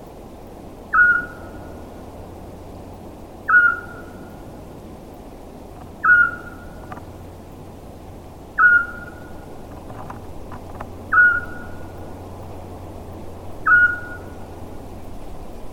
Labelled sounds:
Eurasian Scops Owl (Otus scops)
- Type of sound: song